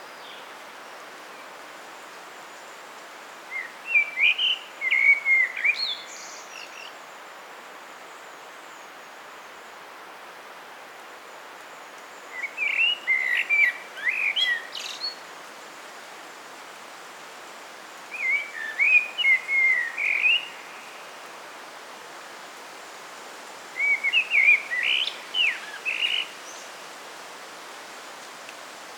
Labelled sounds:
Common Blackbird (Turdus merula)
- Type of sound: song